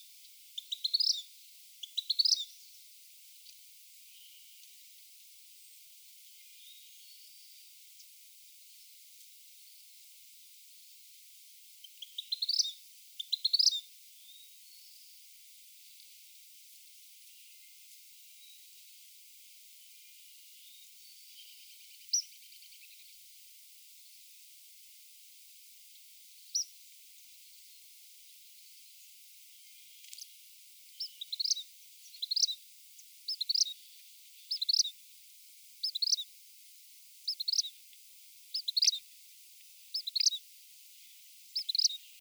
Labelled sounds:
Vermilion Flycatcher (Pyrocephalus obscurus)